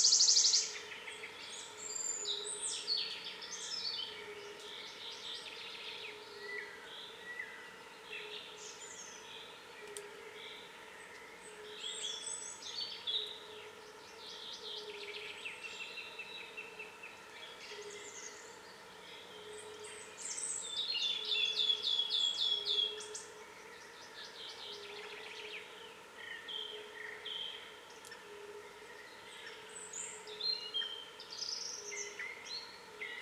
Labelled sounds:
Wood Warbler (Phylloscopus sibilatrix)
- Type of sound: song